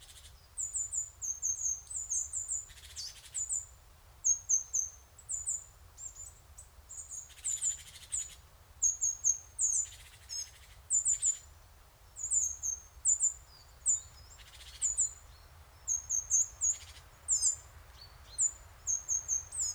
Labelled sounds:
Coal Tit (Periparus ater)